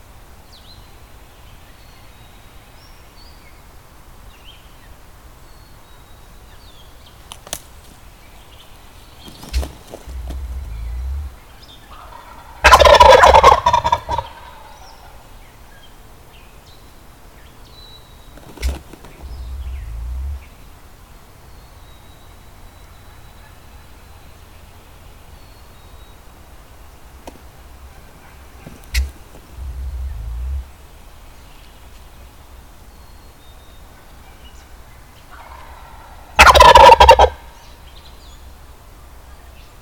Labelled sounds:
Wild Turkey (Meleagris gallopavo)
- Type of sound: song